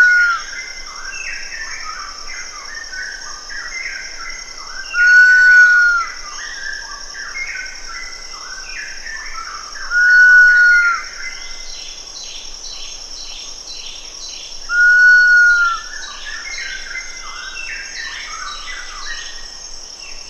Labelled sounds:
Giant Pitta (Hydrornis caeruleus)
- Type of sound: song